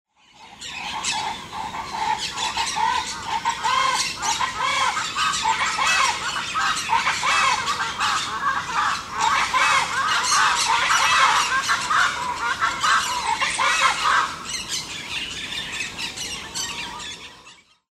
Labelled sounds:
Chestnut-winged Chachalaca (Ortalis garrula)
- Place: Naranjas, Turbaco, Bolivar, Colombia
- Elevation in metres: 120
- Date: 2022-04-02 07:00